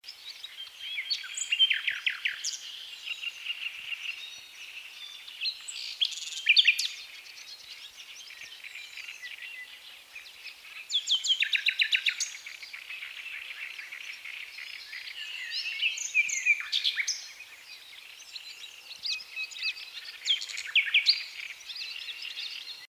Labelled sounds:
Common Nightingale (Luscinia megarhynchos)
- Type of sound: song
- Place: Lock N of Parey environment, Germany
- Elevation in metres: 30
- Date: 2021-05-17 12:01